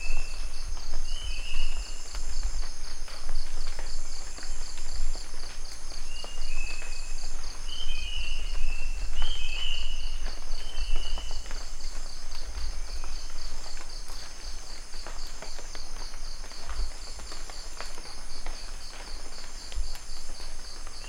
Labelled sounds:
Rusty-breasted Cuckoo (Cacomantis sepulcralis)
- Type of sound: song